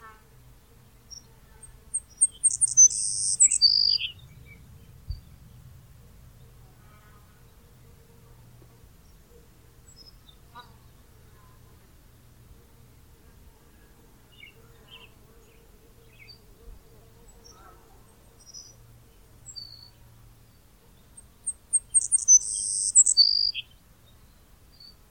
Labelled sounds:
Savannah Sparrow (Passerculus sandwichensis)
- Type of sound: song
- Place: White Salmon, Klickitat County, Washington, United States
- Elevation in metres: 650
- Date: 2018-06-20 10:00